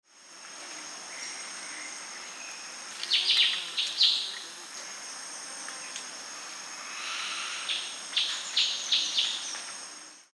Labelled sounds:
Golden Cuckooshrike (Campochaera sloetii)
- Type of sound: call
- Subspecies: sloetii
- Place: Frieda River Plains, East Sepik Province, Papua New Guinea
- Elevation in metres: 75
- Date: 2009-10-18 12:10
- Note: Foothill forest